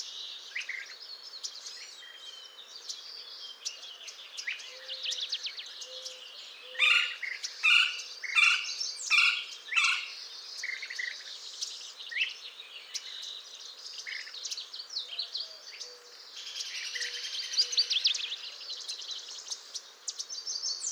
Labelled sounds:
Gila Woodpecker (Melanerpes uropygialis)
- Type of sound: call